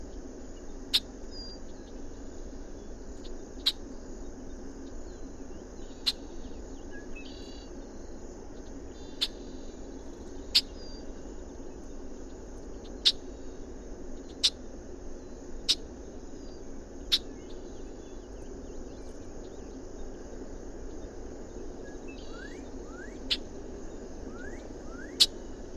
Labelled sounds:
Red-winged Blackbird (Agelaius phoeniceus)
- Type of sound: call
- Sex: male
- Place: Minatitlan, refineria de SAnta Alejandrina, Veracruz, Mexico
- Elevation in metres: 40
- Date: 2015-07-14 09:00